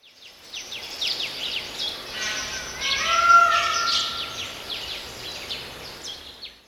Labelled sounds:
Indian Peafowl (Pavo cristatus)
- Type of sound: call
- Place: Bardia National Park, Bheri, Mid-Western Region, Nepal
- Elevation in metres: 160
- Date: 2013-01-09 10:00